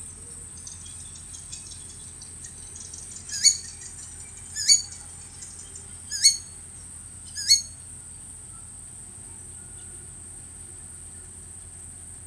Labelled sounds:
Shikra (Accipiter badius)
- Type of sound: call